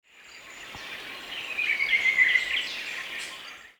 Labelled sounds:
Bocage's Bushshrike (Chlorophoneus bocagei)
- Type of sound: song
- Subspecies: jacksoni
- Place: Main Road, Kakamega Forest, Kenya
- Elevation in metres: 1600
- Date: 2018-11-11 11:30